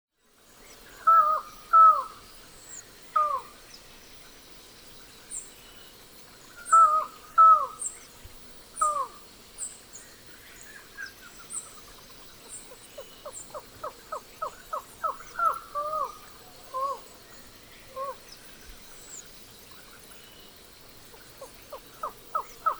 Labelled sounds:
Buckley's Forest Falcon (Micrastur buckleyi)
- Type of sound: song
- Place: Wildsumaco, 5km NW Guagua Sumaco, Napo, Ecuador
- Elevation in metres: 1450
- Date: 2011-02-23 6:20
- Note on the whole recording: A pretty terrible recording, the best I could get of the song despite seeing it 4 times